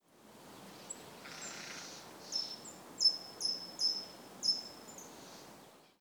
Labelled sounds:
Short-toed Treecreeper (Certhia brachydactyla)
- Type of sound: call
- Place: Pozantı, Adana, Turkey
- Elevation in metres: 1800
- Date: 2020-12-17 11:00
- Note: d-100 + em172 stereo clippy